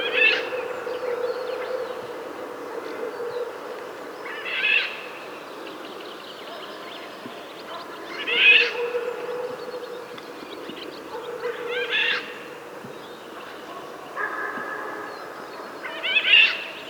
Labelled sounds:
Eurasian Golden Oriole (Oriolus oriolus)
- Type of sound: song